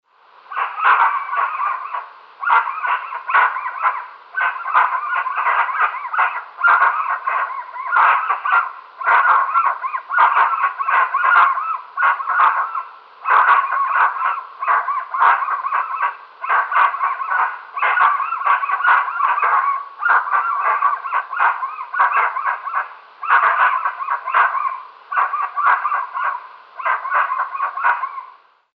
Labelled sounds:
Dusky-legged Guan (Penelope obscura)
- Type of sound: song
- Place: PN Baritu, Quebrada Las Palcas, Salta, Argentina
- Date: 1991-01-19